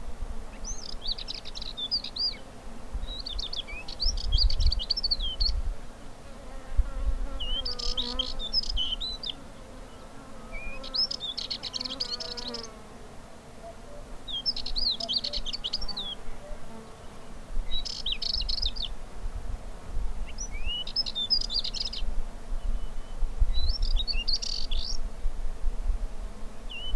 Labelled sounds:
Spectacled Warbler (Curruca conspicillata)
- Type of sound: song